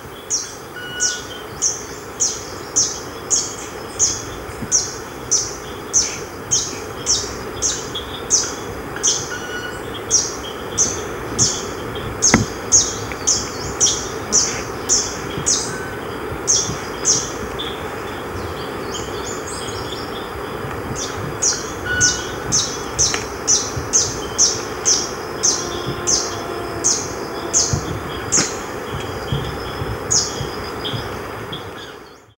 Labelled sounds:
Brown Violetear (Colibri delphinae)
- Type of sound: song